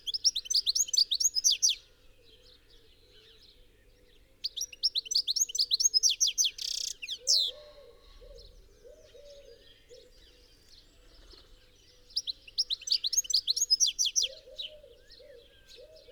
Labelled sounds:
European Goldfinch (Carduelis carduelis)
- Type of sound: song